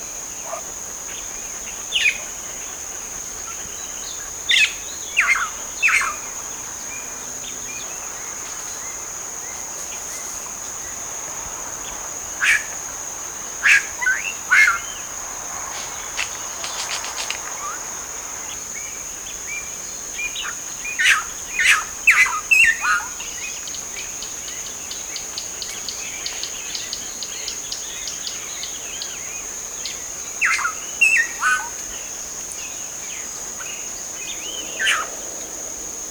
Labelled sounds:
Red-rumped Cacique (Cacicus haemorrhous)